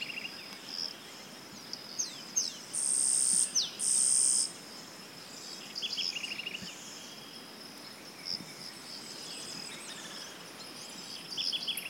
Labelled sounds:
Yellow-browed Sparrow (Ammodramus aurifrons)
- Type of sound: song